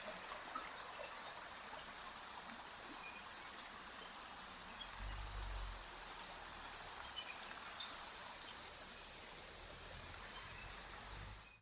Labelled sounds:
Long-tailed Tit (Aegithalos caudatus)
- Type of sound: call
- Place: Nogueira (Trofa Saúde), Braga, Portugal
- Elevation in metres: 190
- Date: 2023-04-13 15:22